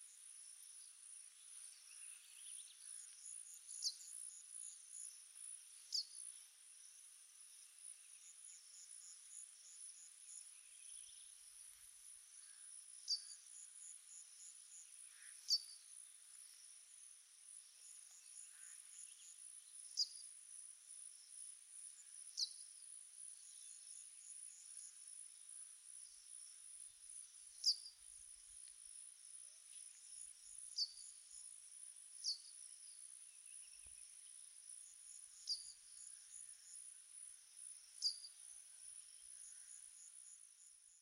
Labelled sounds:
Plain-backed Pipit (Anthus leucophrys)
- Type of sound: call